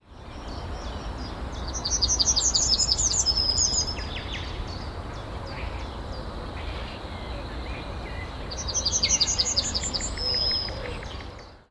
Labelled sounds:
Yellowhammer (Emberiza citrinella)
- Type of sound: song
- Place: Berlin, Berlin, Germany
- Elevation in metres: 70
- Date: 2009-04-25 00:00